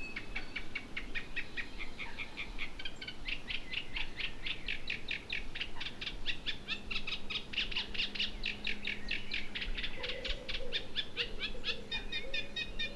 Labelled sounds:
Eurasian Reed Warbler (Acrocephalus scirpaceus)